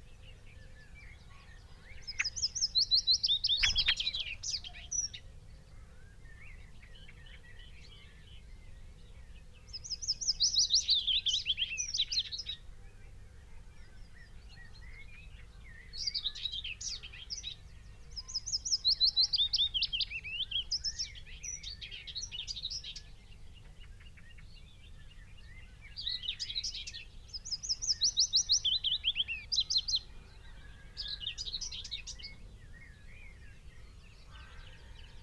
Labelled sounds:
Willow Warbler (Phylloscopus trochilus)
- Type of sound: song